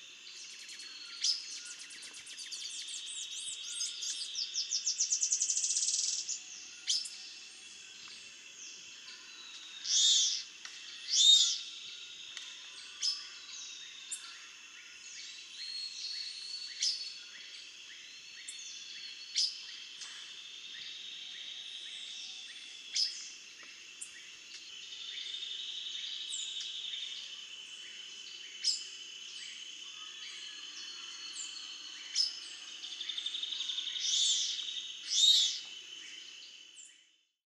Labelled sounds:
Zimmer's Flatbill (Tolmomyias assimilis)
- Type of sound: song